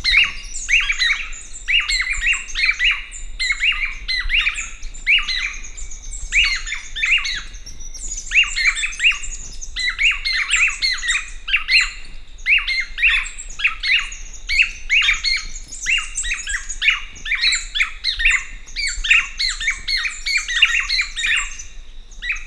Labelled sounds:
Blue Manakin (Chiroxiphia caudata)
- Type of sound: song